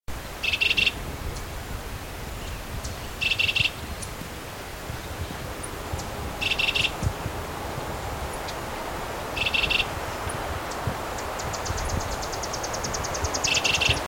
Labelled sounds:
Fulvous-vented Euphonia (Euphonia fulvicrissa)
- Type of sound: call
- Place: Burbayar Lodge, Nusagandi, Panama
- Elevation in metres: 400
- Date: 2008-02-26 07:25